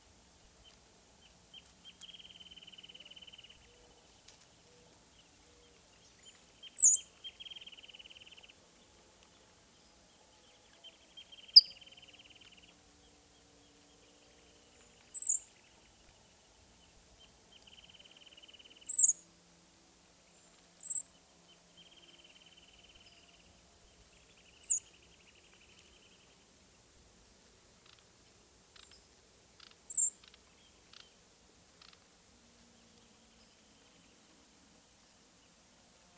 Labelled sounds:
California Towhee (Melozone crissalis)
- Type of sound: call